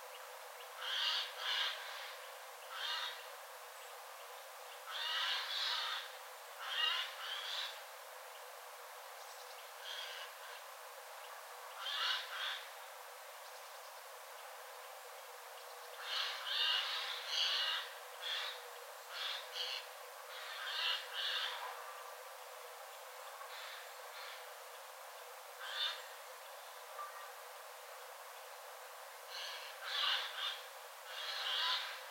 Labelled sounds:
Eurasian Jay (Garrulus glandarius)
- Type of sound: call